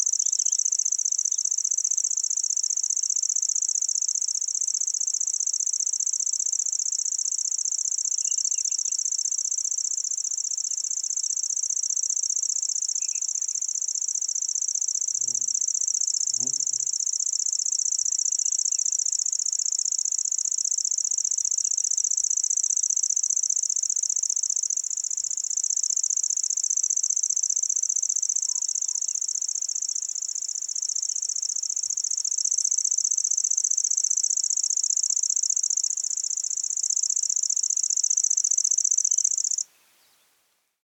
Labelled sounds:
Lanceolated Warbler (Locustella lanceolata)
- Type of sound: song